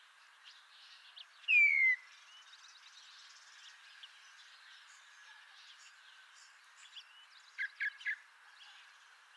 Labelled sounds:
Rufous-backed Thrush (Turdus rufopalliatus)
- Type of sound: call
- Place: Iztapalapa (near Ciudad de México), Ciudad de México, Mexico
- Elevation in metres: 2200
- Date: 2022-04-01 06:30